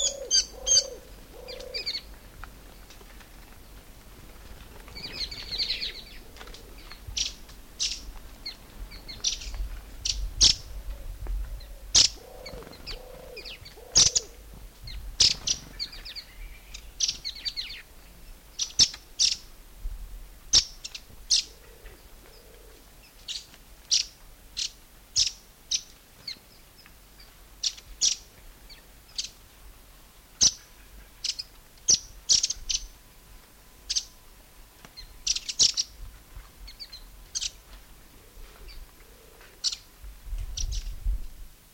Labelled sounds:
Christmas White-eye (Zosterops natalis)
- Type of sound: call